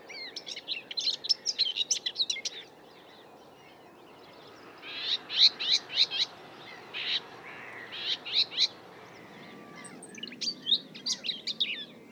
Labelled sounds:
Common Whitethroat (Curruca communis)